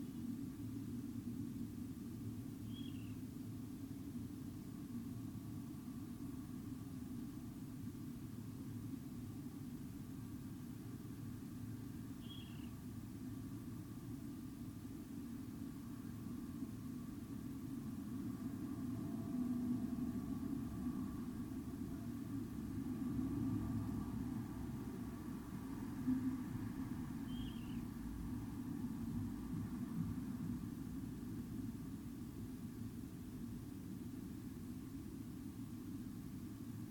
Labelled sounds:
Water Rail (Rallus aquaticus)
- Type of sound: nocturnal flight call